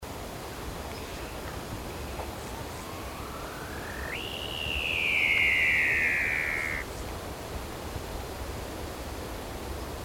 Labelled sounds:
Swallow-tailed Nightjar (Uropsalis segmentata)
- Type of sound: song
- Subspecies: segmentata
- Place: Zamora-Chinchipe: camp on Ventanilla-Christopher Parson trail, Reserva Tapichalaca, Ecuador
- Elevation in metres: 2550
- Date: 2005-09-16 19:00